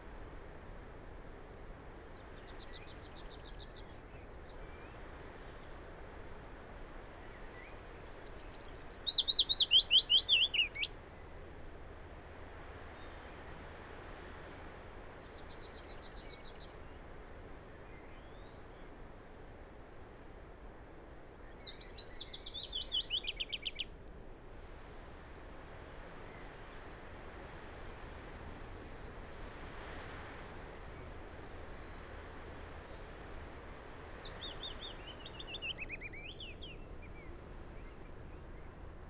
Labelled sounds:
Willow Warbler (Phylloscopus trochilus)
- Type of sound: song